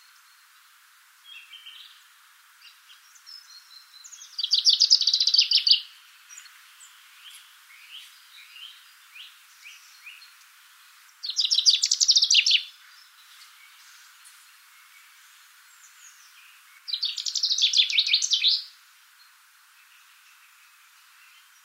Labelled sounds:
Common Chaffinch (Fringilla coelebs)
- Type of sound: song